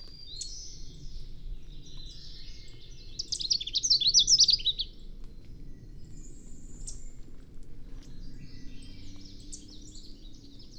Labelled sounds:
Canada Warbler (Cardellina canadensis)
- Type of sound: song